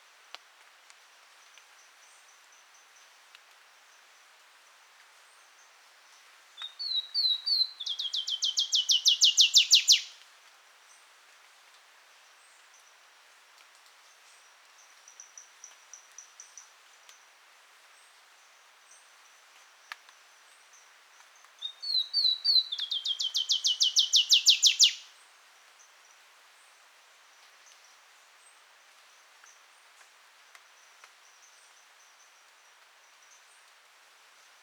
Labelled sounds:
Buff-rumped Warbler (Myiothlypis fulvicauda)
- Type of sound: song